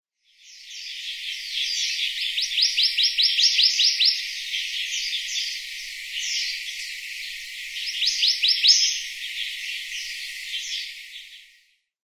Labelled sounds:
Black-naped Monarch (Hypothymis azurea)
- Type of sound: call, song
- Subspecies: oberholseri
- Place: Wenshan District (near Taipei), Taipei City, Taiwan
- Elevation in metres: 70
- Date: 2009-01-17 10:54